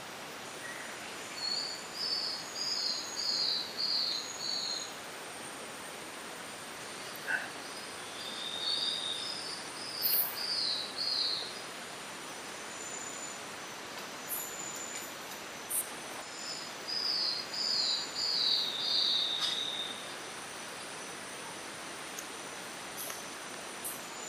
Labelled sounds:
Scaled Antbird (Drymophila squamata)
- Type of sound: song
- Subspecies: squamata
- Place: ESEC de Murici, Murici-AL, Alagoas, Brazil
- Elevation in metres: 600
- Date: 2022-01-11 13:38